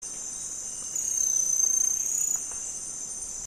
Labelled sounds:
Golden-crowned Spadebill (Platyrinchus coronatus)
- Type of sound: song
- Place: Laguna Pelegrino, Caquetà, Colombia
- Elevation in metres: 180
- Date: 2016-01-31 07:30